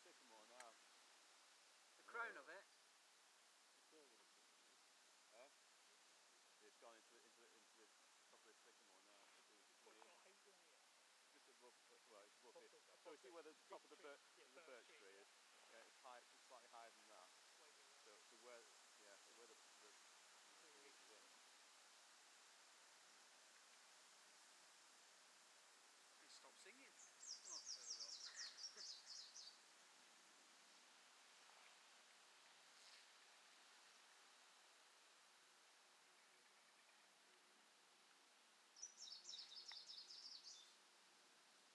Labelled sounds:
Greenish Warbler (Phylloscopus trochiloides)
- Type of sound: song